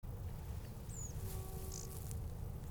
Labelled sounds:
Red-throated Pipit (Anthus cervinus)
- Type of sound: flight call
- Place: Novocheboksarsk, gorod Novocheboksarsk, Chuvashia, Russian Federation
- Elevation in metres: 50
- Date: 2013-09-04 09:30